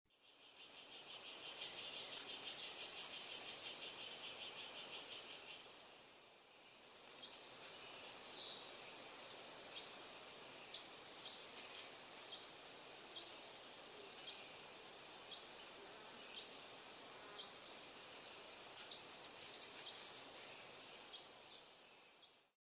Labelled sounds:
Orange-billed Sparrow (Arremon aurantiirostris)
- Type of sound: song
- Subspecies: occidentalis
- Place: Esmeraldas: Playa de Oro, village and vicinity, Río Santiago, Ecuador
- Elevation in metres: 70
- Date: 1997-03-07